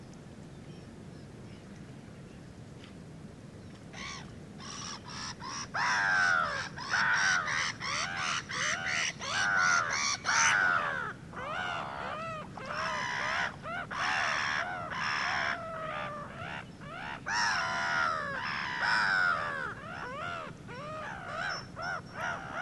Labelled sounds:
Black-headed Gull (Chroicocephalus ridibundus)
- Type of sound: flight call
- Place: Barleycove, County Cork, Ireland
- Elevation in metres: 0
- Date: 2022-11-03 07:00